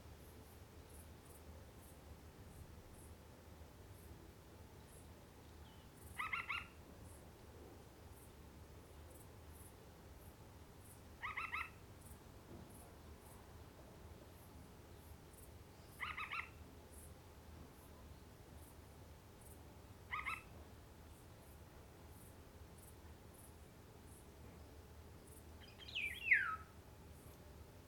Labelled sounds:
Eurasian Golden Oriole (Oriolus oriolus)
- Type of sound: call, song
- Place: Gmina Krzemieniewo (near Bojanice), leszczyński, Wielkopolskie, Poland
- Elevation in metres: 100
- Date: 2021-08-05 06:30